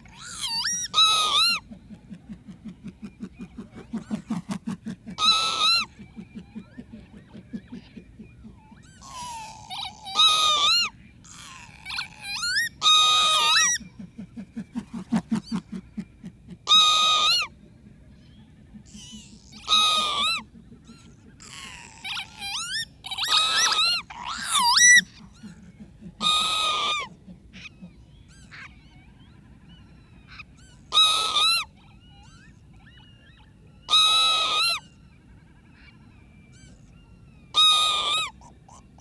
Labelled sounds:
Northern Lapwing (Vanellus vanellus)